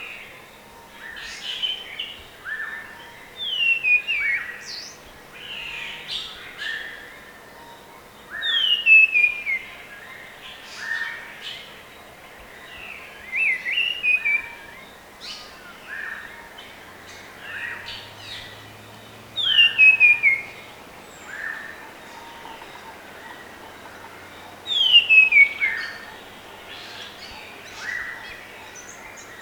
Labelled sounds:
Spotted Ground Thrush (Geokichla guttata)
- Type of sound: song
- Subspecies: guttata
- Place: Dhlinza Forest, Eshowe, (South) Uthungulu DC, KwaZulu-Natal, South Africa
- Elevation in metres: 550
- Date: 2017-11-29 06:00